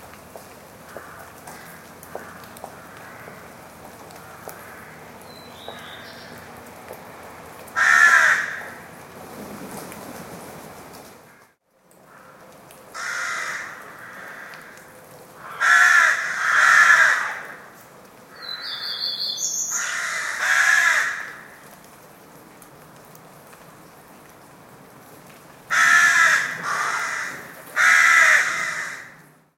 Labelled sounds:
Rook (Corvus frugilegus)
- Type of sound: call